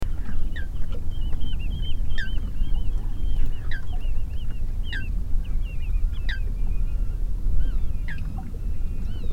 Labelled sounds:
Eurasian Coot (Fulica atra)
- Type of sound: call
- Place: Marken, Waterland, Noord-Holland, Netherlands
- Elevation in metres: 0
- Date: 2019-03-24 13:30